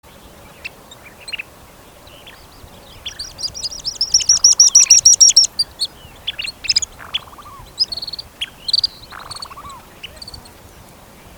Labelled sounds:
Little Stint (Calidris minuta)
- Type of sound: call
- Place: Karaulbazar District, Bukhara Province, Uzbekistan
- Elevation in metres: 220
- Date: 2014-05-08 07:00